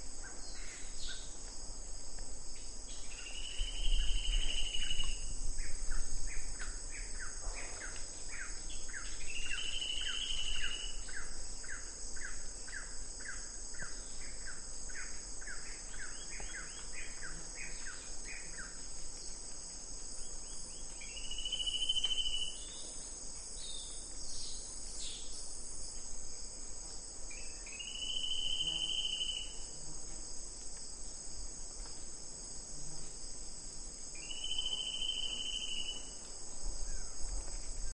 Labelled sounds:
Trilling Gnatwren (Ramphocaenus melanurus)
- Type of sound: song